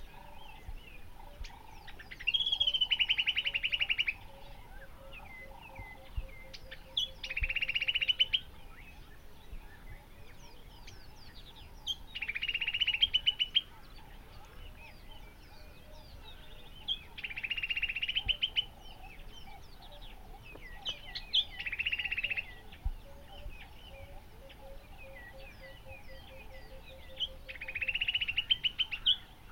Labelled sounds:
Banded Parisoma (Curruca boehmi)
- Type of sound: song